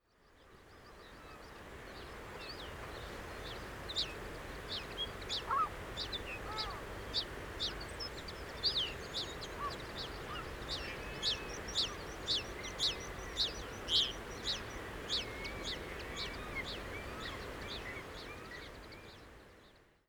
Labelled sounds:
Common Linnet (Linaria cannabina)
- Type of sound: flight call
- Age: juvenile
- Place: Paal 15 (near Den Burg), Texel, Noord-Holland, Netherlands
- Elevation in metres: 10
- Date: 2023-06-06 07:21